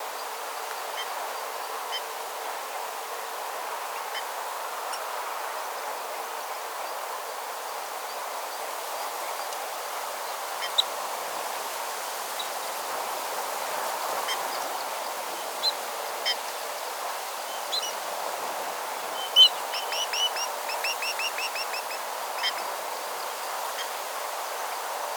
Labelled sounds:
Chestnut Munia (Lonchura atricapilla)
- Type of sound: call, flight call
- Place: Changhua--Coastal Industrial Park Lunwei District, Taiwan
- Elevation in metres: 0
- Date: 2022-08-15 12:45
- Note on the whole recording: Kentish Plover took off and called around 0:20 All the Chestnut Munia take off in the end of this recording. The Chestnut Munia deliver the high pitch song in the end of this recording but it's not complete... Sony PCM D-100 with Rode Videomic NTG LPF: 700 Hz Normalized to -3dB